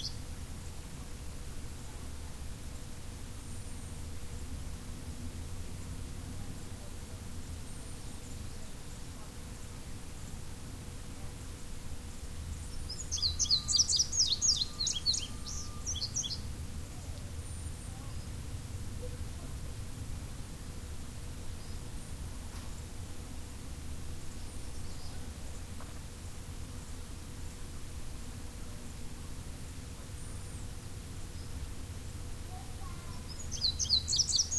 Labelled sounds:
Indigo Bunting (Passerina cyanea)
- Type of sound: song